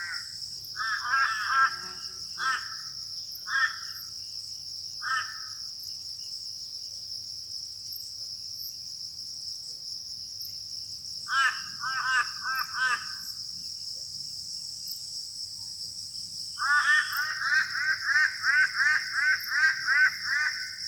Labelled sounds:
Torresian Crow (Corvus orru)